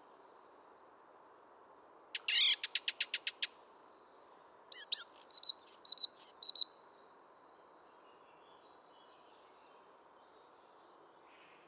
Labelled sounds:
Song Thrush (Turdus philomelos)
- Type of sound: song